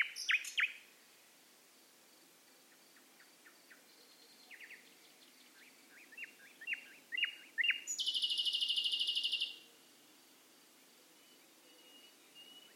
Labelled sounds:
Common Nightingale (Luscinia megarhynchos)
- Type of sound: song